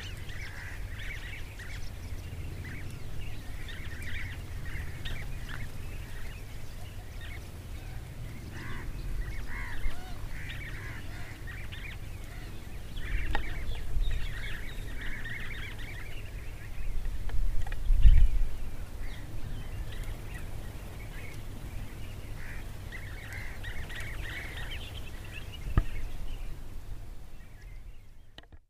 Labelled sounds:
Grey Hypocolius (Hypocolius ampelinus)
- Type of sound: call